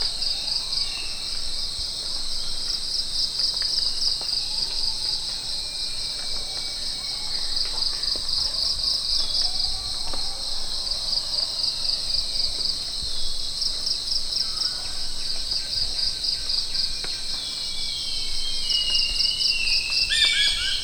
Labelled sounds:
Crimson-winged Woodpecker (Picus puniceus)
- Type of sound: song